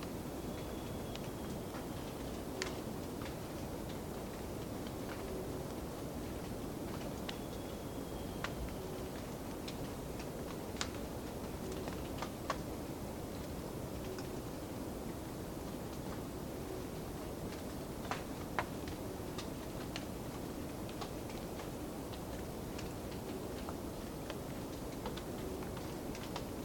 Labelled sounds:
Slaty-crowned Antpitta (Grallaricula nana)